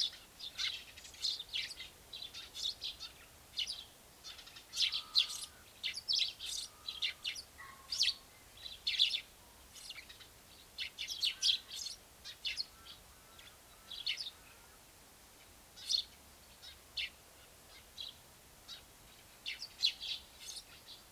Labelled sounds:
Eurasian Tree Sparrow (Passer montanus)
- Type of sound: call